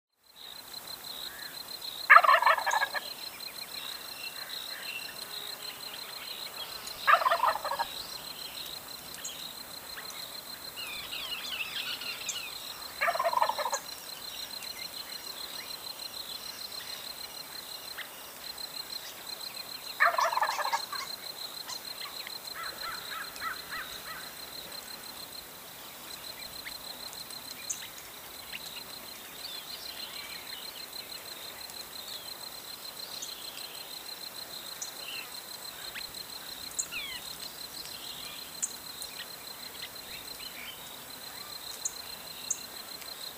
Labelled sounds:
Wild Turkey (Meleagris gallopavo)
- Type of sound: song
- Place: Pamo Valley, Ramona, San Diego County, California, United States
- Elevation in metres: 300
- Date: 2020-04-16 10:51